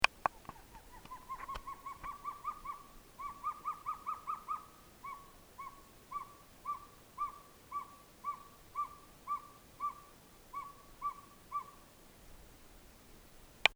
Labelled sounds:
Mountain Pygmy Owl (Glaucidium gnoma)
- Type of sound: song
- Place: Coronado National Forest (near San Simon), Cochise, Arizona, United States
- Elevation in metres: 1900
- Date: 2013-11-18 05:45
- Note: Was doing owl census using playback. This bird did not wait--it began singing before I got out of the car at my third stop up Pinery Canyon Road. It was in the top of a large spruce, unseen. (It was still dark). There is a second bird calling faintly at the end of the recording. This is the same bird as XC155228, giving a slightly more complex song to start